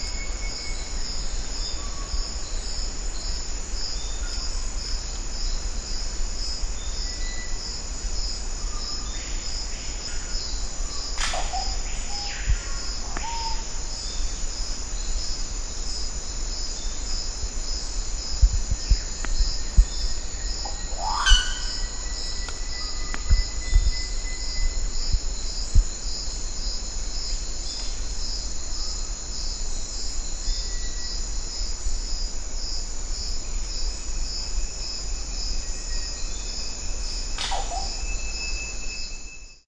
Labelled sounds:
Casqued Oropendola (Cacicus oseryi)
- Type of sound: call?